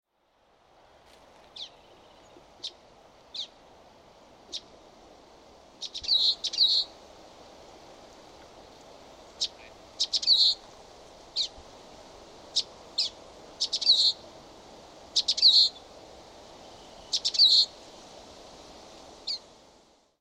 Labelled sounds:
Common Waxbill (Estrilda astrild)
- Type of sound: call, song
- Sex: male
- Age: adult
- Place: Miradoiro Lagoa de Vixán, Aguiño, Ribeira, Galicia, Spain
- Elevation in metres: 0
- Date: 2022-10-14 16:30